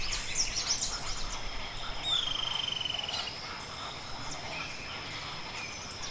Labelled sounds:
Streak-headed Woodcreeper (Lepidocolaptes souleyetii)
- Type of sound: song
- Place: Guaduas, Cundinamarca, Colombia
- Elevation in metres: 1400
- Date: 2017-02-12 07:00
- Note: A single individual (probably a male), singing on understory in forest edge of seondary vegetation. Recording distance was probably 10 meters